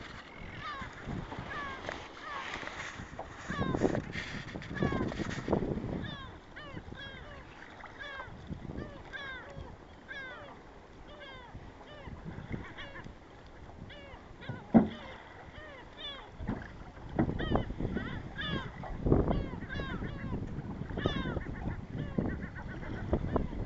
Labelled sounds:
Caspian Gull (Larus cachinnans)